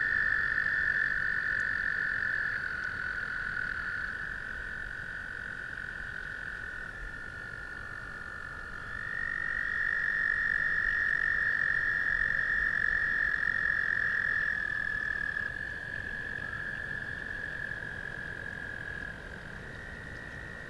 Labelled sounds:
American Toad (Anaxyrus americanus)
- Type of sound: advertisement call